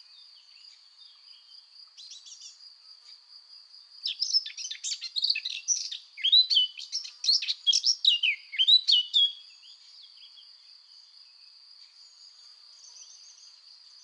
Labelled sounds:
Eurasian Blackcap (Sylvia atricapilla)
- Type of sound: song